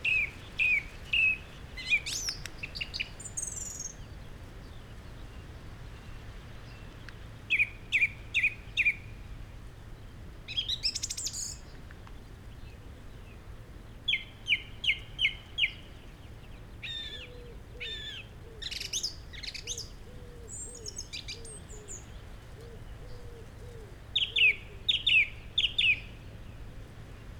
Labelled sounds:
Song Thrush (Turdus philomelos)
- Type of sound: song